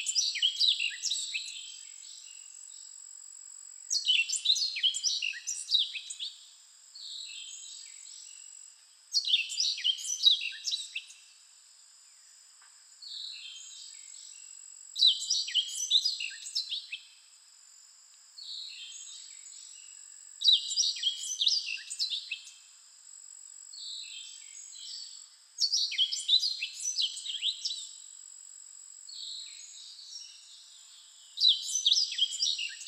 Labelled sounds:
Orange-billed Nightingale-Thrush (Catharus aurantiirostris)
- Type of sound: song